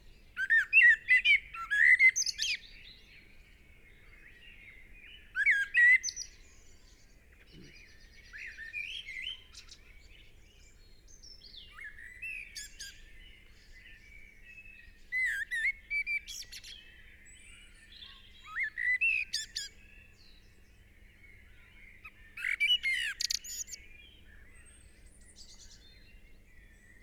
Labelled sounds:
Common Blackbird (Turdus merula)
- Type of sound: song